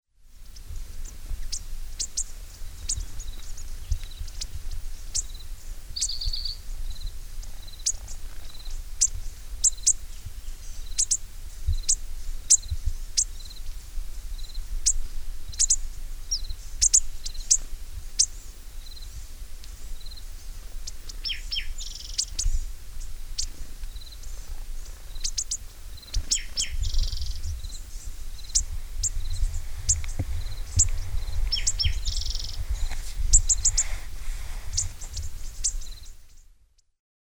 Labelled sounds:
American Bushtit (Psaltriparus minimus)
- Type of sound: call
- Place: Sawmill Canyon, Pinaleño Mtns, Graham County, Arizona, United States
- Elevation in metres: 2050
- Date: 2020-07-18 06:17
- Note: Calls from a flock moving through oak-chaparral habitat on a steep, rocky ridge